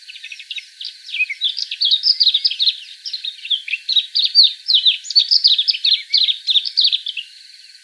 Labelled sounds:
Orange River White-eye (Zosterops pallidus)
- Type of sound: song
- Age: adult
- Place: City of Matlosana (near Klerksdorp), Southern DC, North West, South Africa
- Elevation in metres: 1300
- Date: 2020-11-25 16:00
- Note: Calling from riverside vegetation